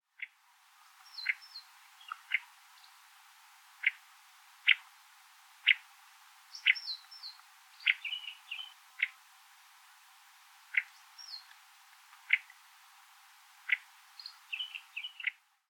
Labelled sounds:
Brown-crowned Tchagra (Tchagra australis)
- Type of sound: alarm call
- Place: City of Matlosana, Southern DC, North West, South Africa
- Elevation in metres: 1400
- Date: 2020-08-01 06:30
- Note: Calling from thorn bushes in the dark